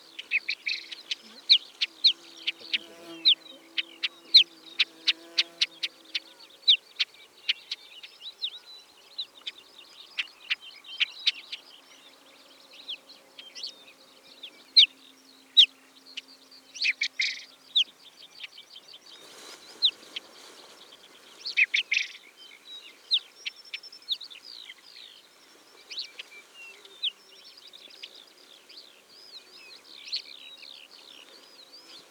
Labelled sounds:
Isabelline Wheatear (Oenanthe isabellina)
- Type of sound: call
- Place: Selenga river delta, Buryatiya Republits, Russian Federation
- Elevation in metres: 460
- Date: 2019-06-23 05:00